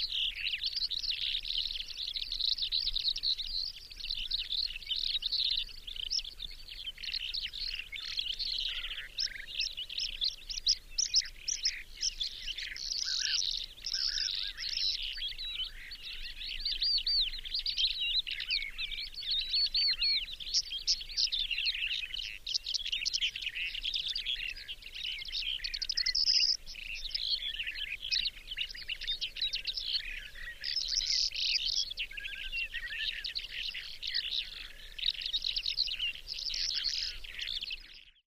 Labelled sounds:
Calandra Lark (Melanocorypha calandra)
- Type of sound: song